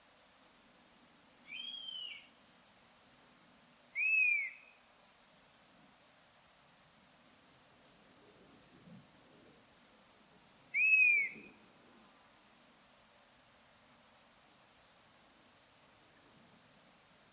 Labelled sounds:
European Honey Buzzard (Pernis apivorus)
- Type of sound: call, flight call
- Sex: male
- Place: Arrondissement de Châtellerault (near Senillé), Vienne, Nouvelle-Aquitaine, France
- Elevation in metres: 130
- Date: 2021-08-09 13:00
- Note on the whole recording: 3 males circling together